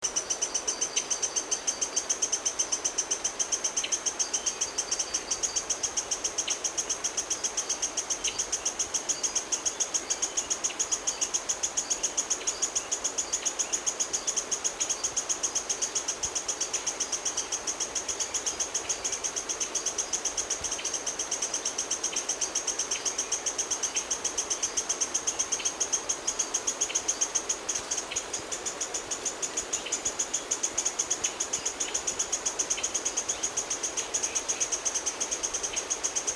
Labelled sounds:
Amazilia Hummingbird (Amazilis amazilia)
- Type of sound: alarm call
- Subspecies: alticola
- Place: El Airo, Espindola, Loja, Ecuador
- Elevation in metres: 1800
- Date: 2013-01-10 15:30
- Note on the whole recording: Is the same bird of the XC150321 record